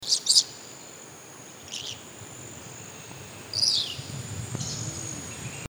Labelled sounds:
Blue-streaked Lory (Eos reticulata)
- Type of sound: flight call
- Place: Indonesia-, Indonesia
- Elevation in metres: 60
- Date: 2012-08-21 16:20